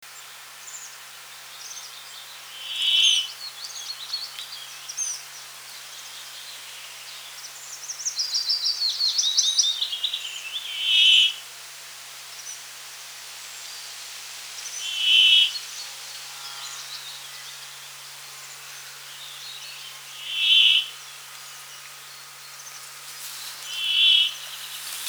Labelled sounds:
Brambling (Fringilla montifringilla)
- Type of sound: song
- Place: Hel, pucki, pomorskie, Poland
- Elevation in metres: 10
- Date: 2018-06-02 09:00